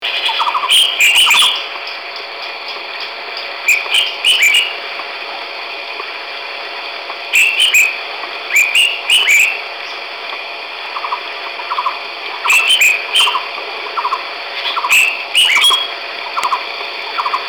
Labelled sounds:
Ashy Bulbul (Hemixos flavala)
- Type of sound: call
- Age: adult
- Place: Lay Shi, Hkamti, Sagaing Region, Myanmar
- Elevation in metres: 1300
- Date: 2012-03-08 13:30